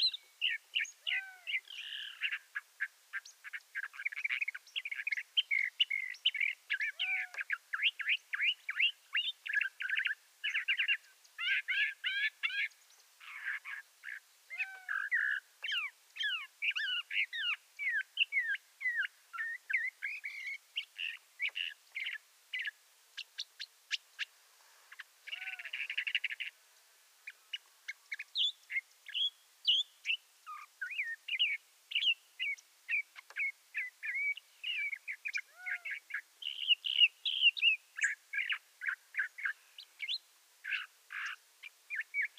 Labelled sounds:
Northern Mockingbird (Mimus polyglottos)
- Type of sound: song